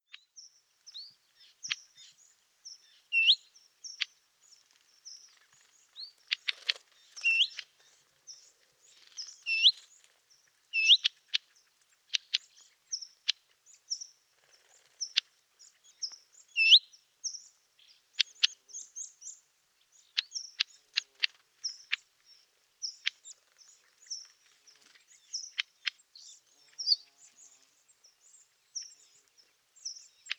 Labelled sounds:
Bluethroat (Luscinia svecica)
- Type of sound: alarm call, begging call, call, imitation
- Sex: female
- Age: adult, juvenile
- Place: Särvvålen, Storsjö, Härjedalen, Sweden
- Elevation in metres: 900
- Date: 2020-07-18 07:38
- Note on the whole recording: Recorded: General observations: Alpine moor. Close to a small lake. Willow bushes. Female bird (seen) flies from willow to willow with food in beak calling, probably expessing anxiety and/or for the purpose of alarming. Juvenile (not seen) calling from the undergrowth. Recording remarks: According to NatureGuides (2020) a srieeh call is given by young birds during the last days of nestling. Svensson et al (2009) describes bzrü as a call heard during autumn, presumably then a juvenile call. Compare juvenile call with XC189924. Other distinguishable species: Sound classification and rendering: NatureGuides, 2020, Birds of Western Palearctic, AppStore; Svensson, Mullarney and Zetterström, 2009, Collins Bird Guide, Second Edition, HarperCollinsPublishers. Recording equipment: Dodotronic Hi-sound Stereo AOL Parabolic Microphone, Olympus LS-P4 Recorder